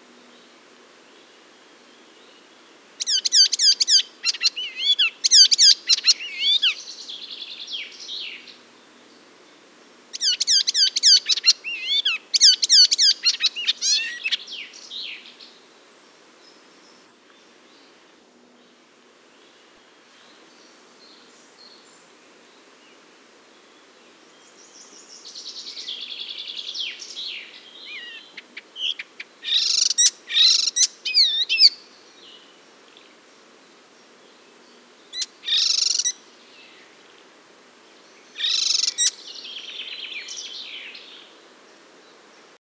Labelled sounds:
Icterine Warbler (Hippolais icterina)
- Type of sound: song